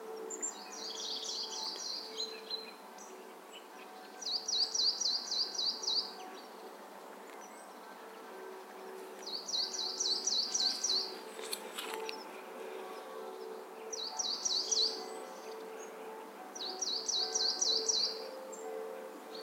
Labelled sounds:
Coal Tit (Periparus ater)
- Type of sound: song
- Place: Bobingen / Schwettinger -in Bayern, Germany
- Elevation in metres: 516
- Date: 2018-09-30